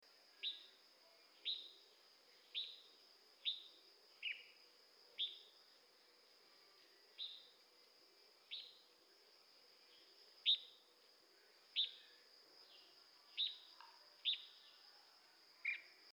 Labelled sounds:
Red-whiskered Bulbul (Pycnonotus jocosus)
- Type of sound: call
- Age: adult
- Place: Shanghai Zoo, Shanghai Shi, China
- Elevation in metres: 10
- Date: 2019-09-10 8:32